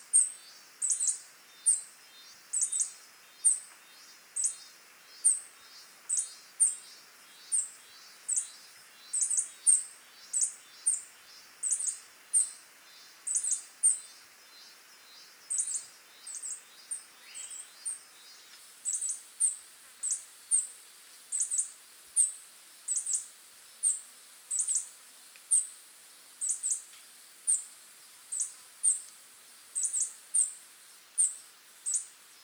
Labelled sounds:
Great-billed Hermit (Phaethornis malaris)
- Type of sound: song